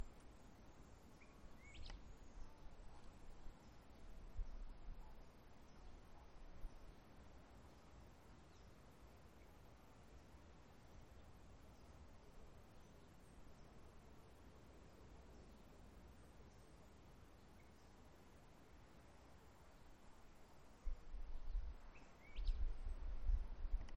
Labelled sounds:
Fire-eyed Diucon (Pyrope pyrope)
- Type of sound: song
- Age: adult
- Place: El Quisco Norte, Chile
- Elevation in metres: 1
- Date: 2021-07-25 11:00